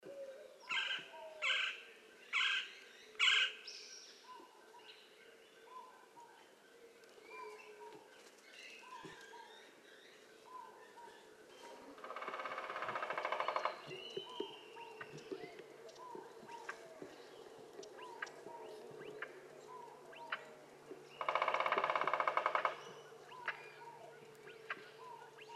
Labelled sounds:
Gila Woodpecker (Melanerpes uropygialis)
- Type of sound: call, drumming
- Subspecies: uropygialis
- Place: Cañón Cieneguilla, Alamos, Sonora, MX, Mexico
- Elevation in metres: 400
- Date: 2018-05-14 06:42
- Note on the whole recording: bird not actually seen drumming, but good circumstantial evidence and it sounds like a Gila drum; = M. u. fuscescens of other lists